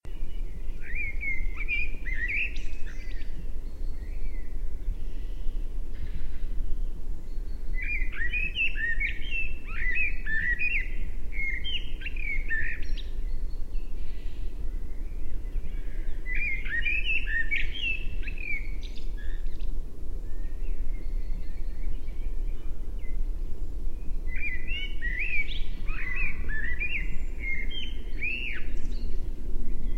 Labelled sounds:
Common Blackbird (Turdus merula)
- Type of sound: song
- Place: Tyresta National Park, Sweden
- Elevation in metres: 20
- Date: 2012-04-01
- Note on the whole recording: Evening singing bird from woodland